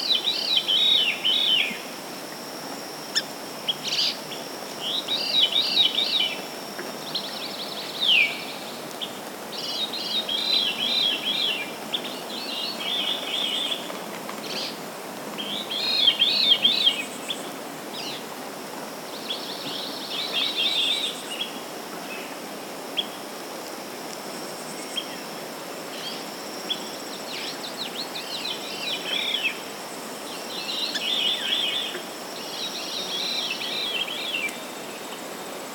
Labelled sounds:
Veery (Catharus fuscescens)